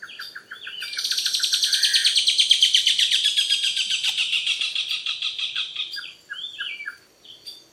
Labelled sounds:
Amazon Kingfisher (Chloroceryle amazona)
- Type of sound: song
- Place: Foz do rio Sucupira, Porto Franco, Maranhão, Brazil
- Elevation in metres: 140
- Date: 2022-12-06 7:55